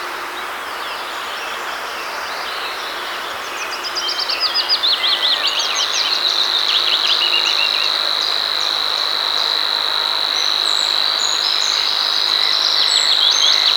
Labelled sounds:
Savi's Warbler (Locustella luscinioides)
- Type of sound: song
- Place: Vogelplas Starrevaart, Leidschendam, ZH, Netherlands
- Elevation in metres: 0
- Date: 2005-04-18